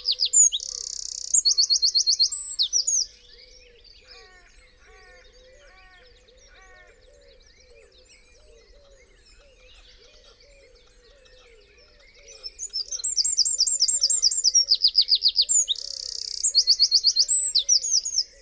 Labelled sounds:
Eurasian Wren (Troglodytes troglodytes)
- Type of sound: song